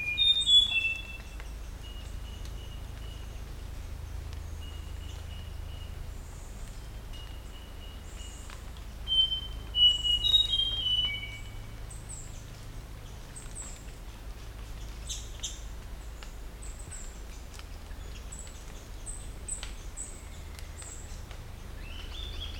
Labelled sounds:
Lesser Ground Robin (Amalocichla incerta)
- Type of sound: song